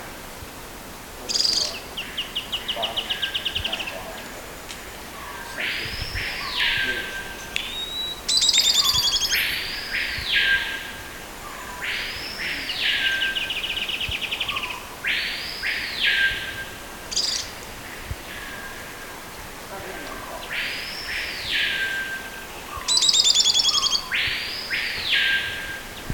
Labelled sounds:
Southern Beardless Tyrannulet (Camptostoma obsoletum)
- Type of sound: song
- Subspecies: napaeum
- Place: Turtle Mountain, Iwokrama River Lodge, Guyana
- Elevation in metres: 240
- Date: 2016-01-23 08:00